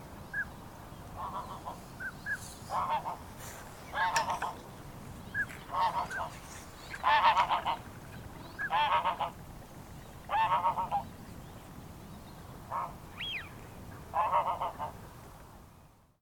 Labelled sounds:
Greylag Goose (Anser anser)
- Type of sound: call
- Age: adult
- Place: Arrondissement de Fontenay-le-Comte (near Lairoux), Vendée, Pays de la Loire, France
- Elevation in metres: 0
- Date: 2022-02-25 11:30